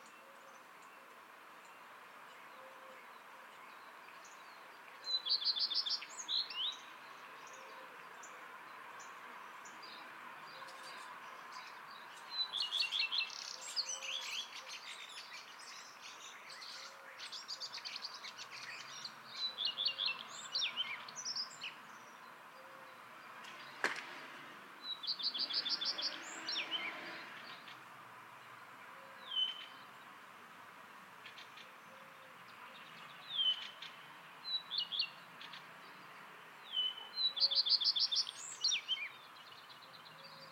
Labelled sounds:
Common Redstart (Phoenicurus phoenicurus)
- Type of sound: song